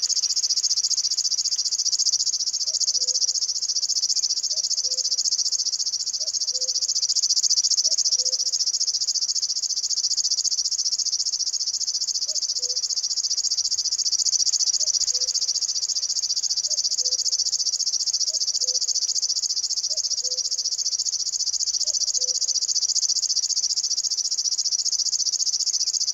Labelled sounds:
River Warbler (Locustella fluviatilis)
- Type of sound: song